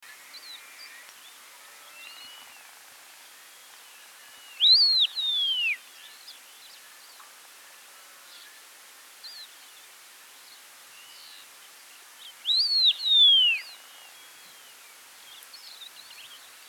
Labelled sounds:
Agulhas Long-billed Lark (Certhilauda brevirostris)
- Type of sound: song
- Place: N of Aloe Canyons, Swellendam Local Municipality, Western Cape, South Africa
- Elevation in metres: 140
- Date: 2019-11-19 07:59